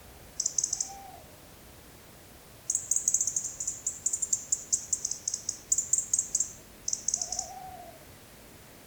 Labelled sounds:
Tawny Owl (Strix aluco)
- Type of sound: call, song
- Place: Vila Nova de Cacela (near Tavira), Vila Real de Santo António, Faro, Portugal
- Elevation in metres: 0
- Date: 2018-11-06 17:53